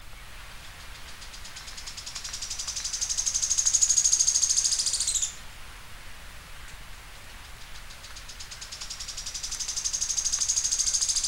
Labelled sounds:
Sharp-tailed Streamcreeper (Lochmias nematura)